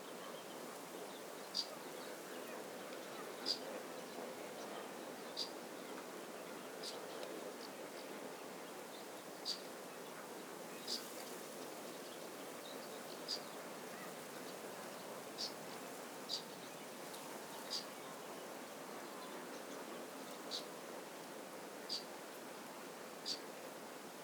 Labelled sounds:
Rock Martin (Ptyonoprogne fuligula)
- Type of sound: flight call